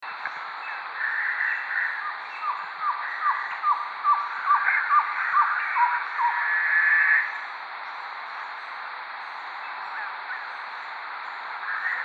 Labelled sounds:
Bar-tailed Trogon (Apaloderma vittatum)
- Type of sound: song
- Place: Amani Mountain Reserve, Tanga, Tanzania
- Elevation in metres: 1100
- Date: 2017-10-17 16:25